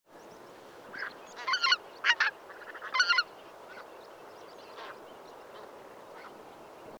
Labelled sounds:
Greater White-fronted Goose (Anser albifrons)
- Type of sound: call
- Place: Ottenby, Öland, Sweden
- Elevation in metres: 1
- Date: 2010-10-11 10:02